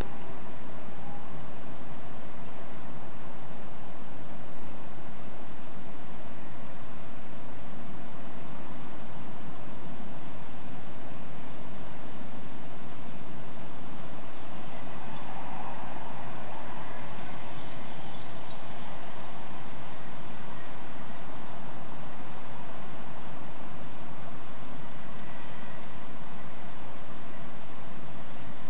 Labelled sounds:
Tawny Owl (Strix aluco)